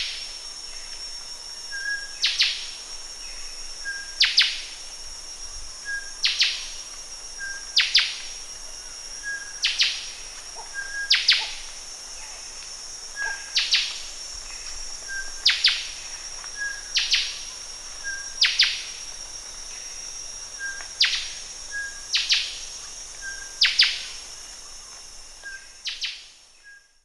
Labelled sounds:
Maroon-breasted Philentoma (Philentoma velata)
- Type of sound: song